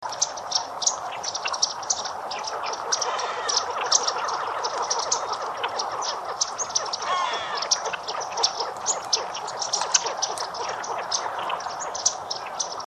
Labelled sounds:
Pied-billed Grebe (Podilymbus podiceps)
- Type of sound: call
- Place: Bear Island WMA, SC, United States
- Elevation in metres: 5
- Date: 2006-02-01